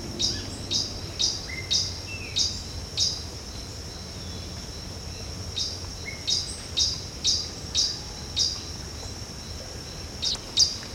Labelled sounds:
Sparkling Violetear (Colibri coruscans)
- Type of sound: call